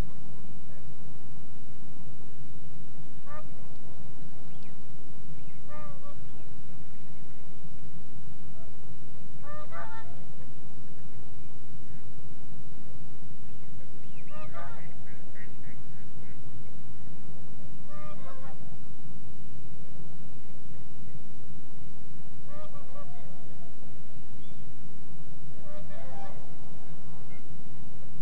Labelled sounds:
Whooper Swan (Cygnus cygnus)
- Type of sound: nocturnal flight call